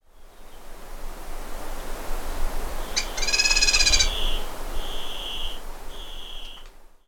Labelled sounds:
Grass-green Tanager (Chlorornis riefferii)
- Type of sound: song
- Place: Colombia La Mesenia, Colombia
- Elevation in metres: 2650